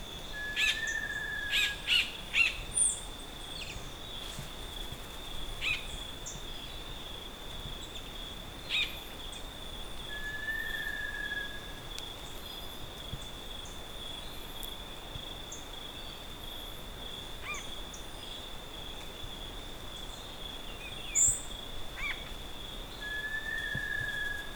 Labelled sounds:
Southern Mountain Cacique (Cacicus chrysonotus)
- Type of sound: song
- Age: adult
- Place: Cali, Valle del Cauca, Colombia
- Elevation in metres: 2200
- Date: 2019-01-04 08:30